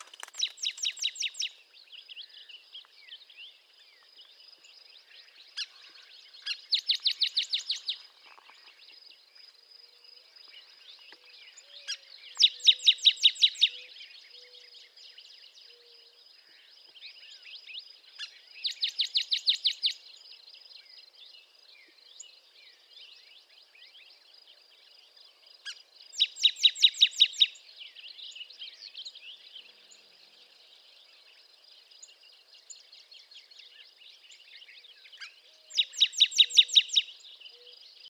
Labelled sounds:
Canyon Towhee (Melozone fusca)
- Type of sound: dawn song